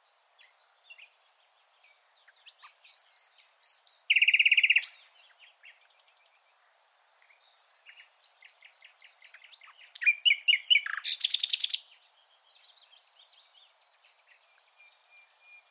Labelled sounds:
Common Nightingale (Luscinia megarhynchos)
- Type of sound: song